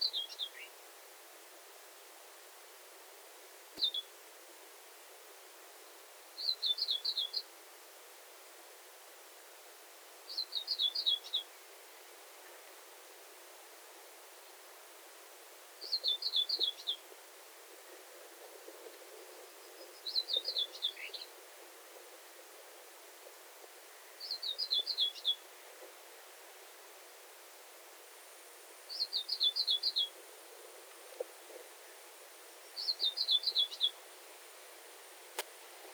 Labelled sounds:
Common Whitethroat (Curruca communis)